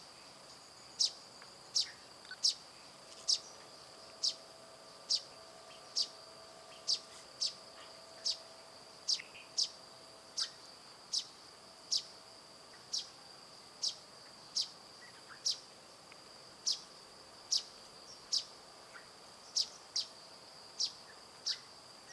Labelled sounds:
Baya Weaver (Ploceus philippinus)
- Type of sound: call
- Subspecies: angelorum
- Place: Tambon Bang Kacha, Amphoe Mueang Chanthaburi, Chang Wat Chanthaburi, Thailand
- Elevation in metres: 0
- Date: 2019-08-19 09:23